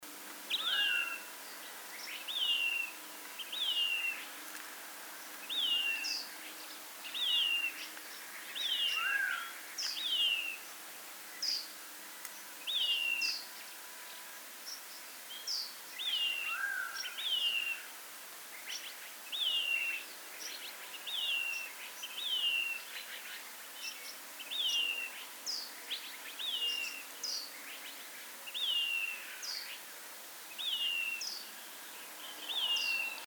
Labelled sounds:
Say's Phoebe (Sayornis saya)
- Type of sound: song
- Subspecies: saya
- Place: Madera Reserve, Green Valley, Pima County, Arizona, United States
- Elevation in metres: 900
- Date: 2018-04-15 17:00